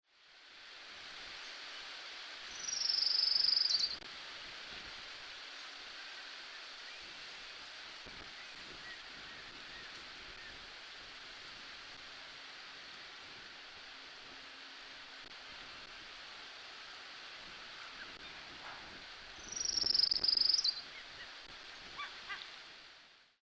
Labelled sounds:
Orange-crowned Warbler (Leiothlypis celata)
- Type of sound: song
- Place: Anchorage, Anchorage, Alaska, United States
- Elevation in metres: 0
- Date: 2008-06-01 12:00